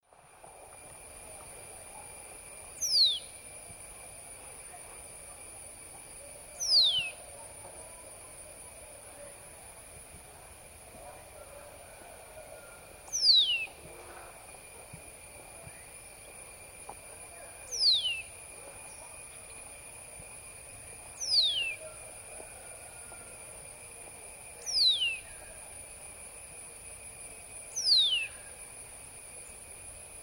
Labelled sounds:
White-browed Wagtail (Motacilla maderaspatensis)
- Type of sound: call
- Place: Ernakulam, Kerala, India
- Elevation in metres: 110
- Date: 2016-09-18 08:00
- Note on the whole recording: similar to tailorbird call in the begining